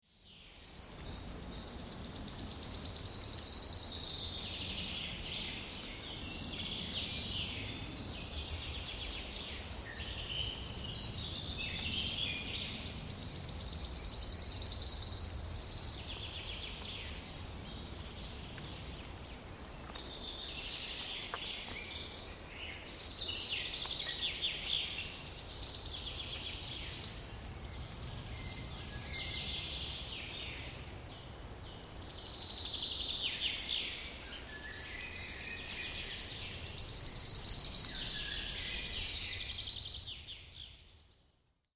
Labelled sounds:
Wood Warbler (Phylloscopus sibilatrix)
- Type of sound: song
- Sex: male
- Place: Sopron, Sopron–Fertődi, Gyõr-Moson-Sopron, Hungary
- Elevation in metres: 420
- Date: 2013-05-08 13:40